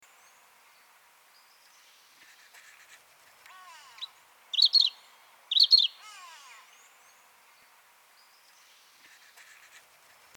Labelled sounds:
Long-billed Crombec (Sylvietta rufescens)
- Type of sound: call
- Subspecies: pallida
- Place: Polokwane Game Reserve, Polokwane, Limpopo, South Africa
- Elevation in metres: 1300
- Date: 2019-10-30 08:25